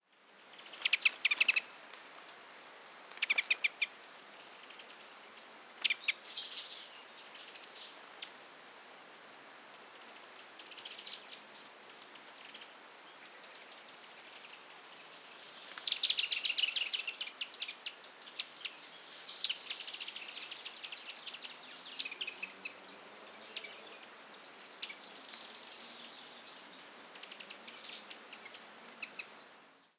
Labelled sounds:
Reunion Olive White-eye (Zosterops olivaceus)
- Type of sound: call
- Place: Cilaos, Reunion Island, France
- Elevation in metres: 2200
- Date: 2017-09-29 15:35